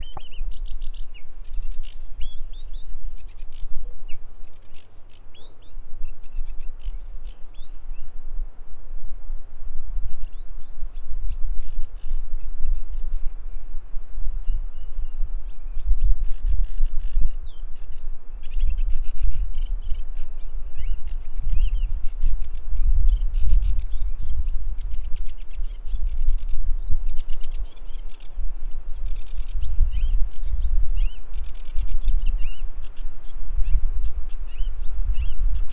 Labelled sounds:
Sedge Warbler (Acrocephalus schoenobaenus)
- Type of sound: song
- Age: adult
- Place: Malaryta, Malarycki rajon, Brest Region, Belarus
- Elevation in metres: 150
- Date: 2021-05-06 11:00
- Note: Sorry for a bad quality of recording. It was very windy. Warbler is singing into reeds. I think it might be Sedge, Marsh or Reed Warbler